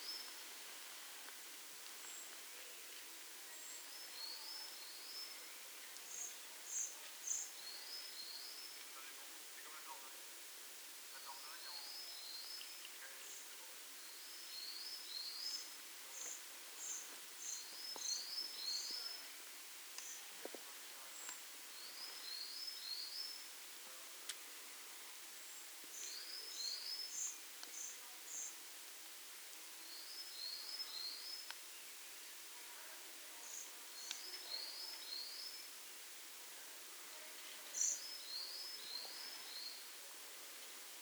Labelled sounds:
Eurasian Treecreeper (Certhia familiaris)